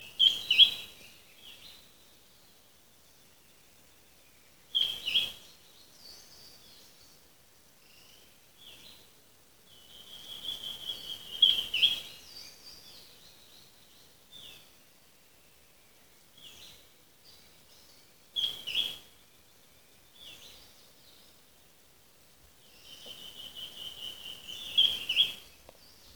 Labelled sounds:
Ferruginous Antbird (Drymophila ferruginea)
- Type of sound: song
- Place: Poções, Bahia, Brazil
- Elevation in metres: 1000
- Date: 2016-10-19 09:30